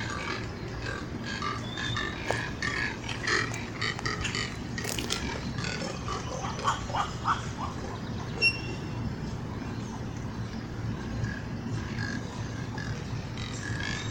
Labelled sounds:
Neotropic Cormorant (Nannopterum brasilianum)
- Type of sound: song